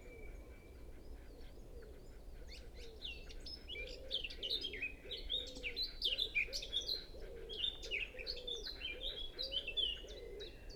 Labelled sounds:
Eurasian Blackcap (Sylvia atricapilla)
- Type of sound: song